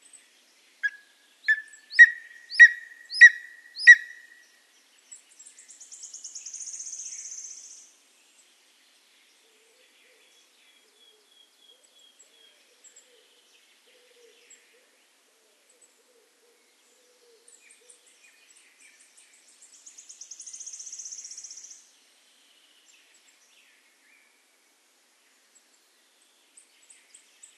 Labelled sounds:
Greater Spotted Eagle (Clanga clanga)
- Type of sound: call